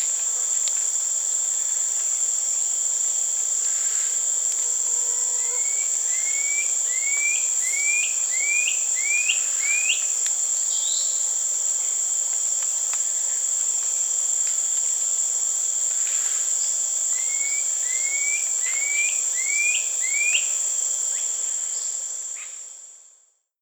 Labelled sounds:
Grey Antwren (Myrmotherula menetriesii)
- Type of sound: song